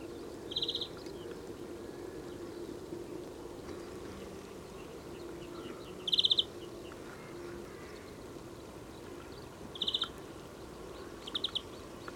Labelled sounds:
European Greenfinch (Chloris chloris)
- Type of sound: call
- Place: Pontorson, Manche, Normandie, France
- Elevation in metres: 10
- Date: 2022-03-01 16:30